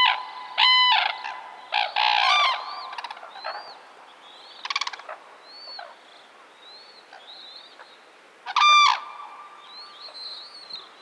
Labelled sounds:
Red-crowned Crane (Grus japonensis)